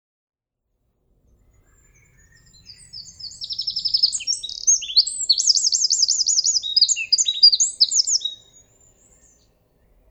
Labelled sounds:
Eurasian Wren (Troglodytes troglodytes)
- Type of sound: song
- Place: Rotlia Stange, County of Hedmark, Norway
- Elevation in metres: 150
- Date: 2014-04-21 17:30